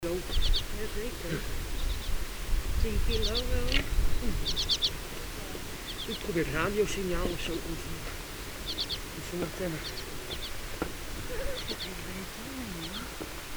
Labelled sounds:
Lesser Redpoll (Acanthis cabaret)
- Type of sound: flight call
- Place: Karkonosze National Park (near Karpacz), jeleniogórski, Dolnoslaskie, Poland
- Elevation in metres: 1400
- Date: 2011-05-02 11:00